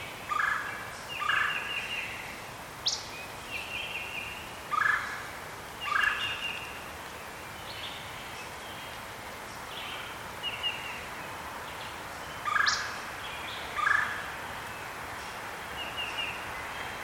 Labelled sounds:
Red-bellied Woodpecker (Melanerpes carolinus)
- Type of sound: call
- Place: Harrison Township (near Harrison), Hamilton County, Ohio, United States
- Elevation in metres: 200
- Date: 2022-05-24 15:22